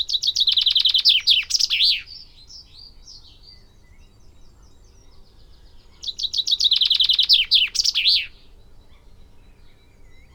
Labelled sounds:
Common Chaffinch (Fringilla coelebs)
- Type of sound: song